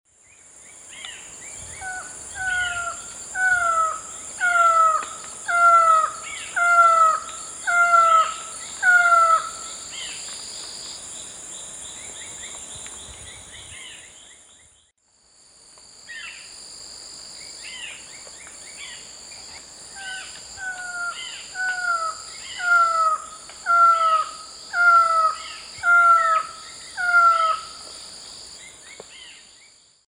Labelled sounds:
Slaty-backed Forest Falcon (Micrastur mirandollei)
- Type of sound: song
- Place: Orellana: 'Tiputini Biodiversity Station', Ecuador
- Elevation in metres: 235